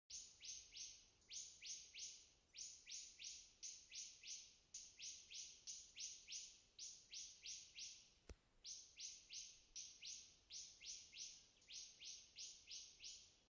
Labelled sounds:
Rufous Scrubbird (Atrichornis rufescens)
- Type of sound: song
- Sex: male
- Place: Bowman, Gloucester Shire Council, New South Wales, Australia
- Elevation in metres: 550
- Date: 2017-10-17 16:50
- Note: Repetitive calls mostly at dawn and dusk by two males that occupied territories in montane Antarctic Beech Forest . Song would commence at dawn and proceed until one hour after dawn . Edit: High Pass filter at 250hrtz, Noise reduction at 12db. Normalization to -3db. Recorder: Zoom H5. Microphone: Sennheiser ME66